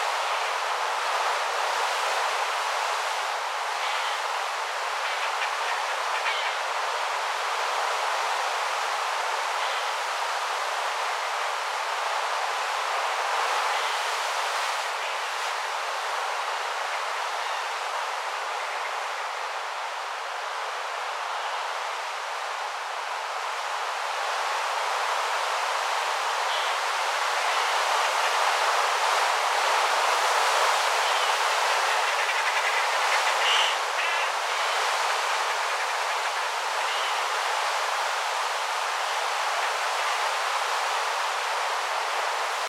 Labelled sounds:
Inca Tern (Larosterna inca)
- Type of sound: call